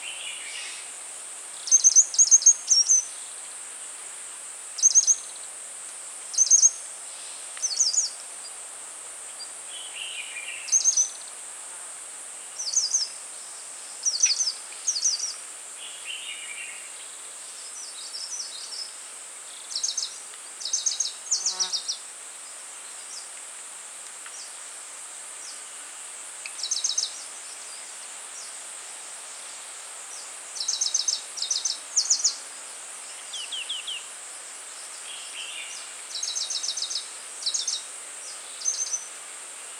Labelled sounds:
Fire-capped Tit (Cephalopyrus flammiceps)